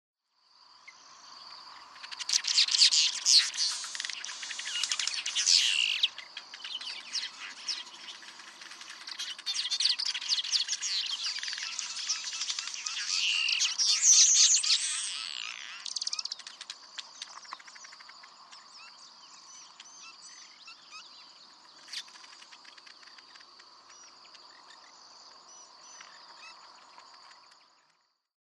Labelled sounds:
Village Weaver (Ploceus cucullatus)
- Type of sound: call
- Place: Muzi Pan, Kwazulu-Natal, South Africa
- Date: 2014-11-03 06:00